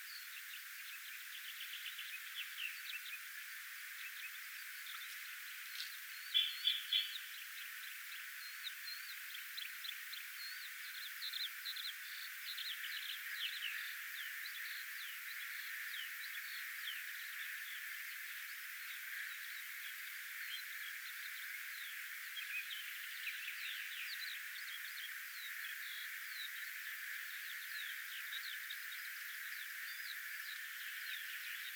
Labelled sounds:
Eurasian Skylark (Alauda arvensis)
- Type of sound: flight call